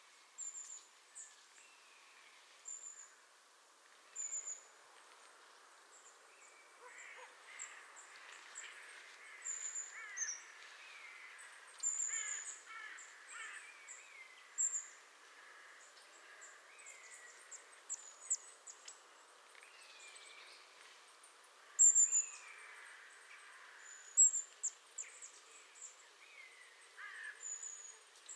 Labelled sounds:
Long-tailed Tit (Aegithalos caudatus)
- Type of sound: call
- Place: Brunehaut, Hainaut, Wallonie, Belgium
- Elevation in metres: 20
- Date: 2021-01-01 15:30